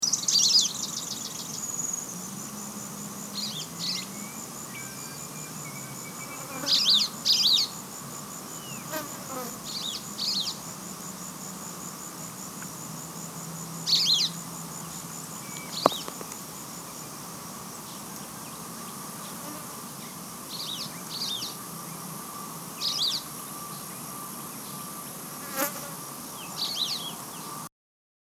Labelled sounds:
Grey Honeyeater (Conopophila whitei)
- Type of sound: song
- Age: adult
- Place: Hale, Macdonnell Shire, Northern Territory, Australia
- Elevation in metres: 550
- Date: 2020-06-05 13:00
- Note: Two adult Grey Honeyeater perched in Mulga trees c.10m apart apparently triggered to start calling by Splendid Fairywren trill. Birds do several exchanges of call and reply to each other. Both birds settled down to feed after calling